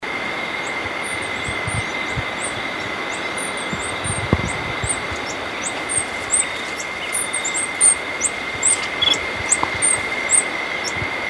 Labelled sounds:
Grey-chinned Hermit (Phaethornis griseogularis)
- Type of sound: song
- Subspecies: griseogularis
- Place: Zamora-Chinchipe: between Palanda and Zumba, Ecuador
- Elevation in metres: 1050
- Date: 2004-10-23 08:38